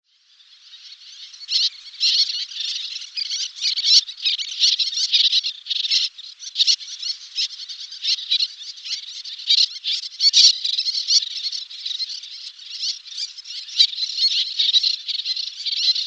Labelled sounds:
Little Tern (Sternula albifrons)
- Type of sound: song
- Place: Great Yarmouth, United Kingdom
- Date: 2007-07-15